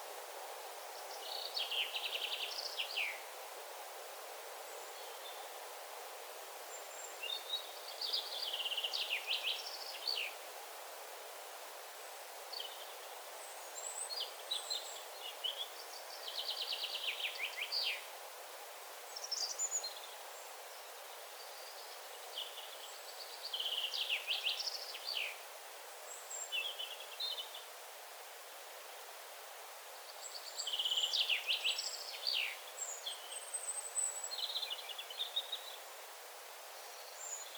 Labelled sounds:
European Robin (Erithacus rubecula)
- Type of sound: song